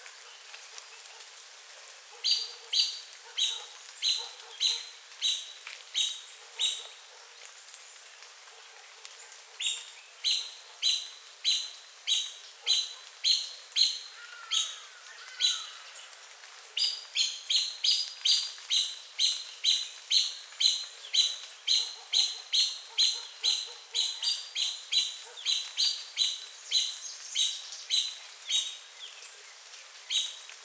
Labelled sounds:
Crowned Hornbill (Lophoceros alboterminatus)
- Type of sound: call